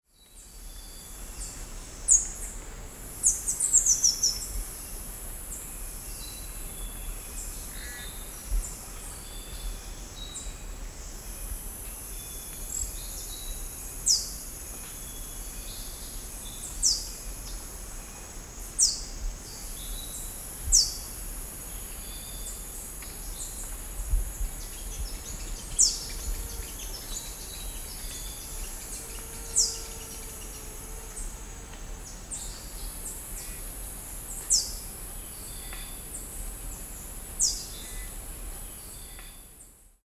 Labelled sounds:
Scarlet-and-white Tanager (Chrysothlypis salmoni)
- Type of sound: call, song
- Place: Esmeraldas: Playa de Oro, village and vicinity, Río Santiago, Ecuador
- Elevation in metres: 300
- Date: 1997-05-17